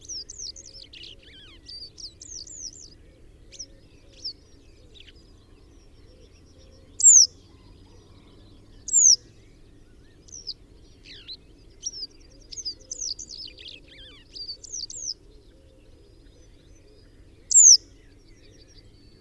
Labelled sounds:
Western Yellow Wagtail (Motacilla flava)